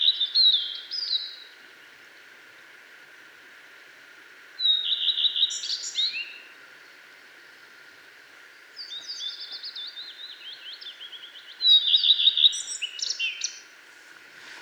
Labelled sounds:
Common Redstart (Phoenicurus phoenicurus)
- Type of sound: song